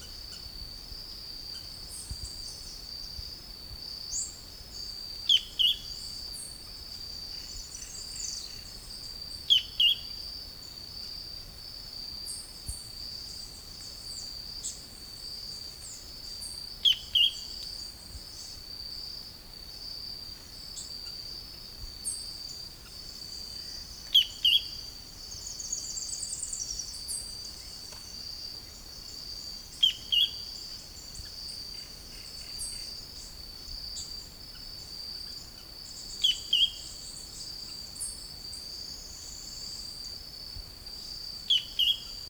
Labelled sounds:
Ferruginous Antbird (Drymophila ferruginea)
- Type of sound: song